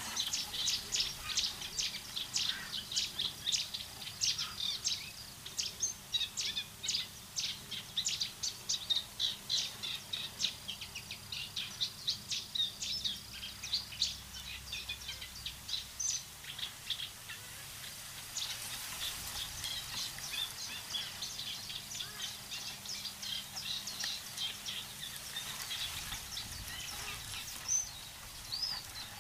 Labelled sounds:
African Reed Warbler (Acrocephalus baeticatus)
- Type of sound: song